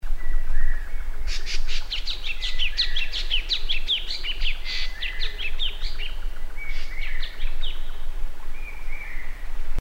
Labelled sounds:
Ashy Drongo (Dicrurus leucophaeus)
- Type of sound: song
- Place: Eaglenest Wildlife Sanctuary, Arunachal Pradesh, India
- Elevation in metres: 2100
- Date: 2011-04-18 05:45